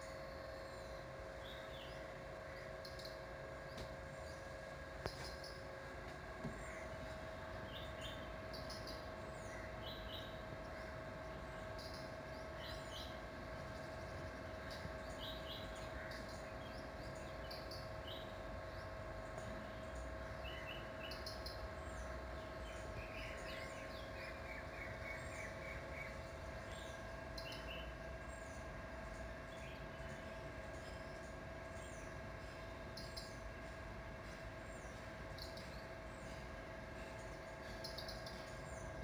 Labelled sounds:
Tickell's Blue Flycatcher (Cyornis tickelliae)
- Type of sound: call